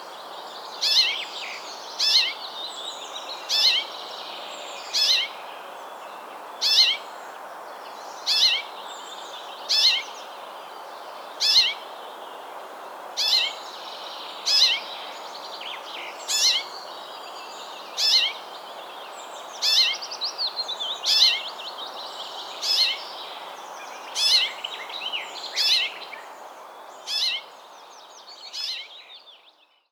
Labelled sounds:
Common Rosefinch (Carpodacus erythrinus)
- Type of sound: alarm call